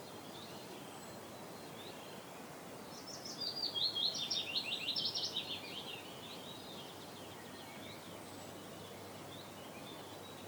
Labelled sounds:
Willow Warbler (Phylloscopus trochilus)
- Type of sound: song